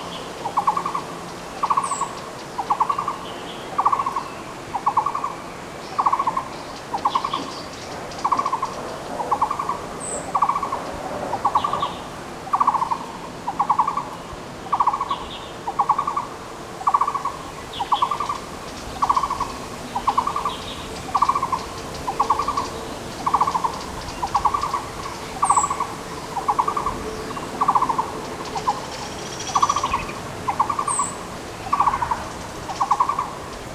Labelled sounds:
Taiwan Barbet (Psilopogon nuchalis)
- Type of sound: song